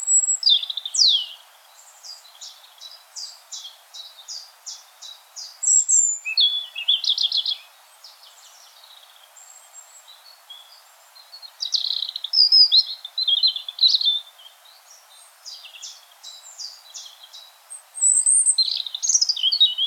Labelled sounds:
European Robin (Erithacus rubecula)
- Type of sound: song